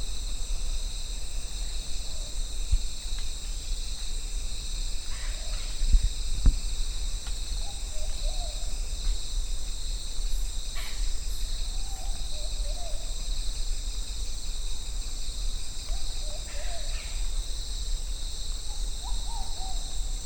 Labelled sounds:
Rusty-belted Tapaculo (Liosceles thoracicus)
- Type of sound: song